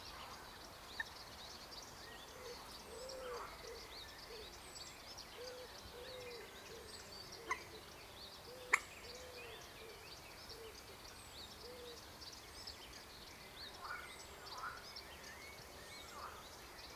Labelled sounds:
Common Moorhen (Gallinula chloropus)
- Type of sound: call
- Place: Arrondissement de Poitiers (near Boivre-la-Vallée), Vienne, Nouvelle-Aquitaine, France
- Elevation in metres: 110
- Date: 2011-05-09 09:00